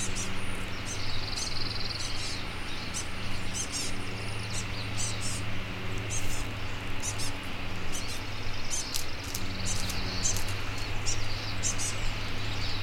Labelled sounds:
Chestnut-backed Chickadee (Poecile rufescens)
- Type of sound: call